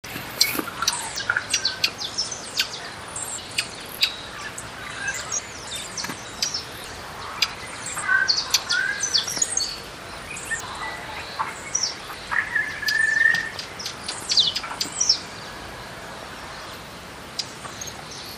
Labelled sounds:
Swallow-tailed Hummingbird (Eupetomena macroura)
- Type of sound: song
- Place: Reserva do Setor Sítio de Recreio Caraíbas-Goiânia, Goiás, Brazil
- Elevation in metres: 750
- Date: 2018-01-12 17:33